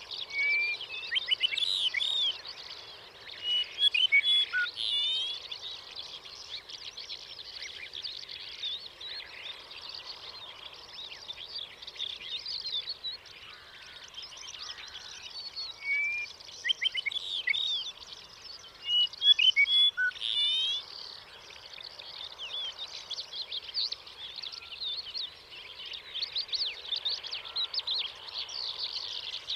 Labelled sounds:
Dupont's Lark (Chersophilus duponti)
- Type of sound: song